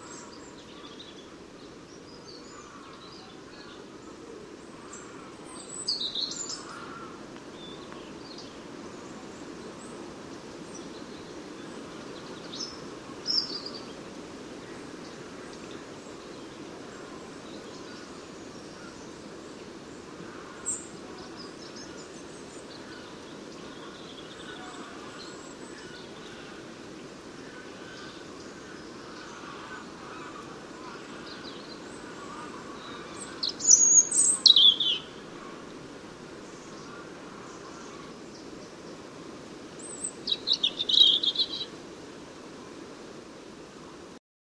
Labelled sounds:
European Robin (Erithacus rubecula)
- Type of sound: song